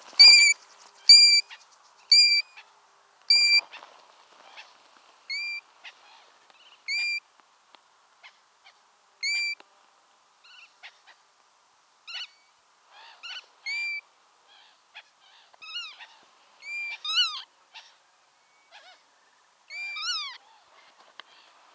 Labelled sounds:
European Golden Plover (Pluvialis apricaria)
- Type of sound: flight call
- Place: Reykhólar, Westfjords Region, Iceland
- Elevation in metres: 10
- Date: 2018-07-18 23:00